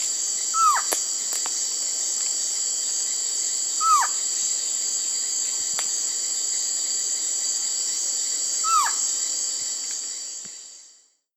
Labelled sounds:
Amazonian Antshrike (Thamnophilus amazonicus)
- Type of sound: call
- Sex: male
- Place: Reserva Natural Palmarí, Rio Javarí, AM, Brazil
- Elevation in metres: 80
- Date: 2018-08-11 17:30